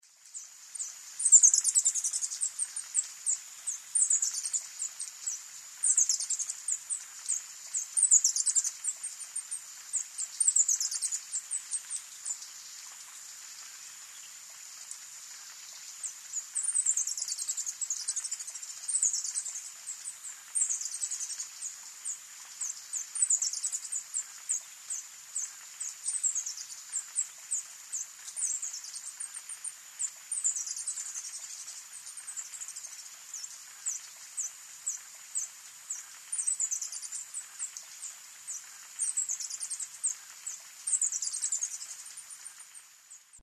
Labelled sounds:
Bronzy Hermit (Glaucis aeneus)
- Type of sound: song
- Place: Las Delicias, Nicaragua
- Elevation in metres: 50
- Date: 1991-07-16 07:00